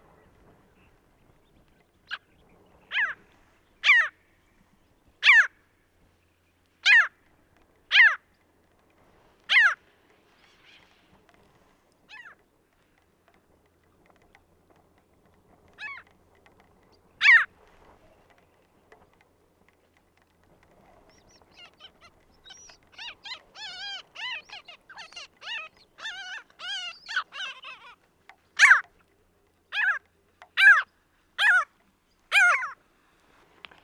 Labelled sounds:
Parasitic Jaeger (Stercorarius parasiticus)
- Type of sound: call